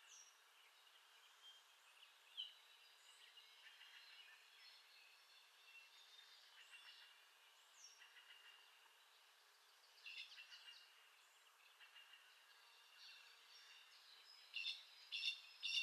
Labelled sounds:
Brown-backed Solitaire (Myadestes occidentalis)
- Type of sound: song